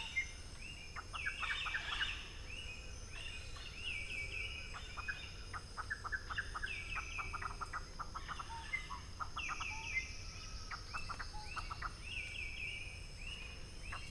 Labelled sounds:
Song Wren (Cyphorhinus phaeocephalus)
- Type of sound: song